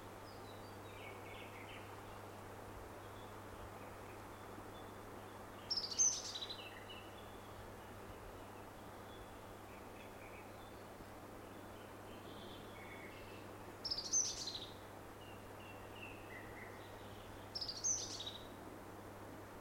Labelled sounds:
Azure Tit (Cyanistes cyanus)
- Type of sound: call